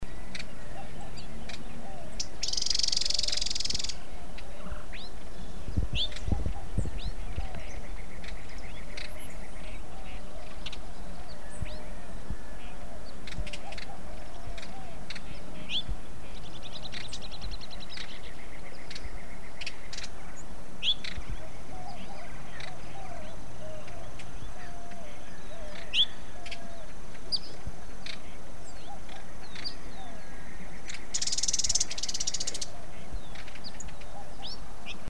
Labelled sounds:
Belding's Yellowthroat (Geothlypis beldingi)
- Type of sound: rattle
- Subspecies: goldmani
- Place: San Isidro, Rio La Purisima, Baja Sur, Mexico
- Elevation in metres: 100
- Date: 2007-03-16 07:30